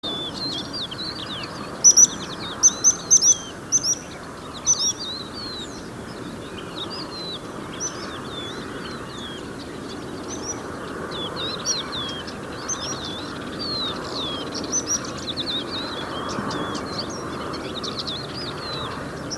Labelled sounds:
Common Sandpiper (Actitis hypoleucos)
- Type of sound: call
- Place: Karaulbazar District, Bukhara Province, Uzbekistan
- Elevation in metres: 220
- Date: 2014-05-08 05:30